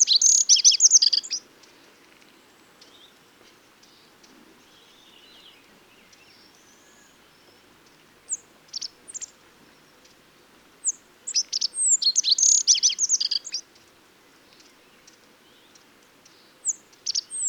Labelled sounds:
Rock Bunting (Emberiza cia)
- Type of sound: song